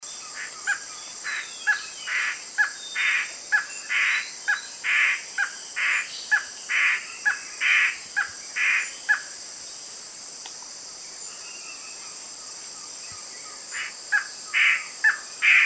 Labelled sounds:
Grey Antbird (Cercomacra cinerascens)
- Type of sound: song
- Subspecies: cinerascens
- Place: Mitú Cachiveira, Mitú, Colombia
- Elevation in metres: 190
- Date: 2014-02-19